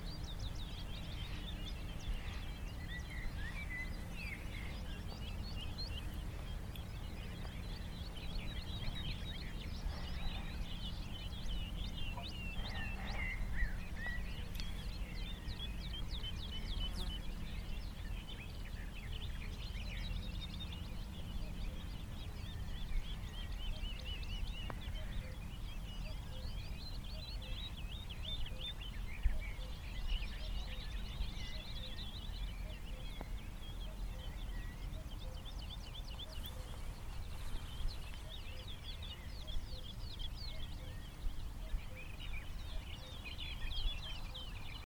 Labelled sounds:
Woodlark (Lullula arborea)
- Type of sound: song